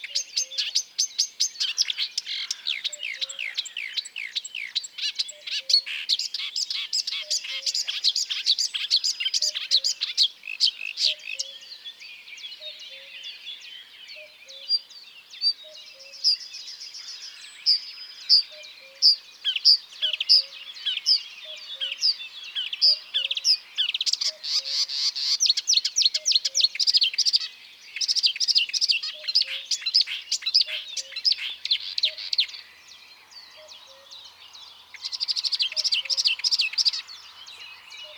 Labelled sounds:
Marsh Warbler (Acrocephalus palustris)